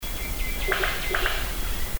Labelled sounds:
Black Sicklebill (Epimachus fastosus)
- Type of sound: call
- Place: between Attenborough and Japanese Camp, Arfak Mountains, Papua, Indonesia
- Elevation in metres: 2100
- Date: 2008-08-19